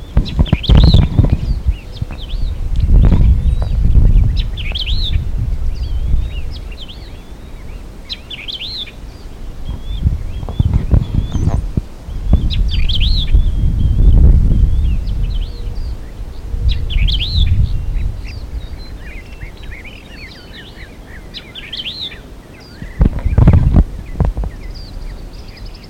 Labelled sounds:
White-eyed Vireo (Vireo griseus)
- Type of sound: song